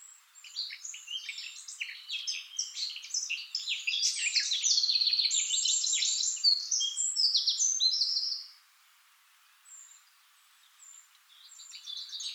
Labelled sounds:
Eurasian Blackcap (Sylvia atricapilla)